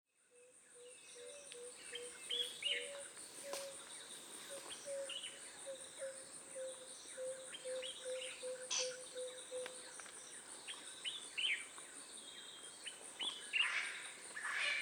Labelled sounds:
Common Bulbul (Pycnonotus barbatus)
- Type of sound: call
- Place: Kalakpa Forest, Ghana
- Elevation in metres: 70
- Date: 2017-11-15 08:12